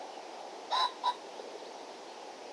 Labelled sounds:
Common Pheasant (Phasianus colchicus)
- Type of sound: song
- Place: Frankfurt am Main, Darmstadt, Hessen, Germany
- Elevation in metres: 200
- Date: 2020-03-25 06:30